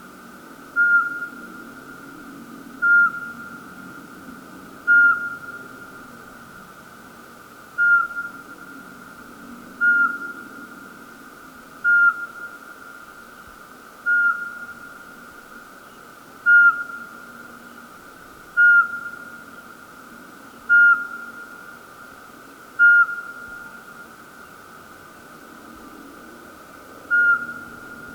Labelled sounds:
Eurasian Pygmy Owl (Glaucidium passerinum)
- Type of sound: song